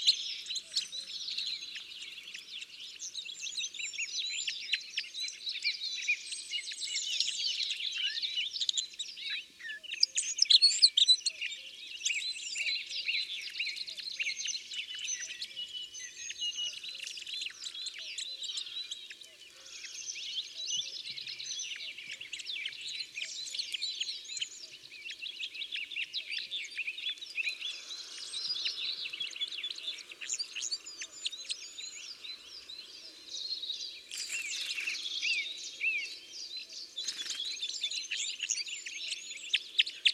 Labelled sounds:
Red Crossbill (Loxia curvirostra)